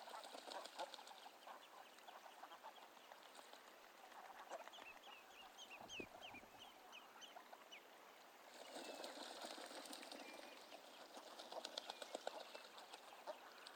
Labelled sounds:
Brant Goose (Branta bernicla)
- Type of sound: call